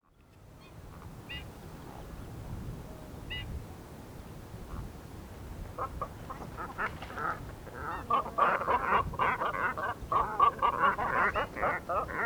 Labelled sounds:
Great Cormorant (Phalacrocorax carbo)
- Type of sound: call
- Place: Castro Marim (near Vila Real de Santo António), Castro Marim, Faro, Portugal
- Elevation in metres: 0
- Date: 2019-10-25 17:09